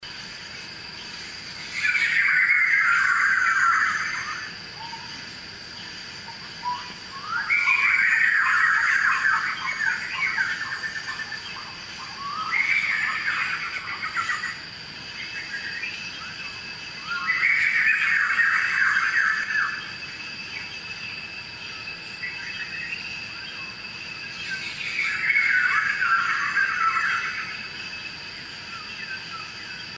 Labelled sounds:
Rufous-cheeked Laughingthrush (Garrulax castanotis)
- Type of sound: call
- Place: Jianfengling Nature Reserve, Hainan Island, China
- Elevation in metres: 980
- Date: 2010-05-09 10:00